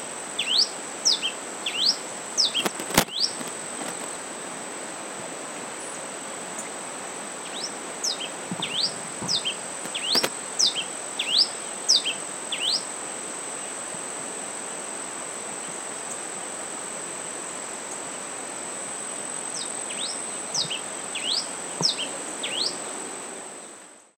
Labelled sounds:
Red Pileated Finch (Coryphospingus cucullatus)
- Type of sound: song